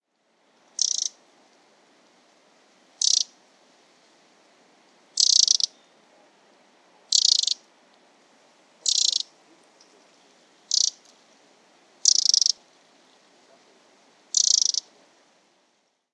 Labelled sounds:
Eurasian Wren (Troglodytes troglodytes)
- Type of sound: call
- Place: Holmögadd, Västerbottens län, Sweden
- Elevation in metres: 0
- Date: 2021-10-09 13:00